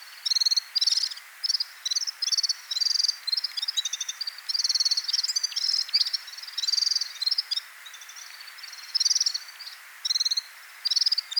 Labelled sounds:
Red-fronted Serin (Serinus pusillus)
- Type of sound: call, song
- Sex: male
- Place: Stepantsminda, Mtskheta-Mtianeti, Georgia
- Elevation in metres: 2100
- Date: 2019-06-03 18:00
- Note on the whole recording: song and calls of a male, part of a larger flock that can be heard in the background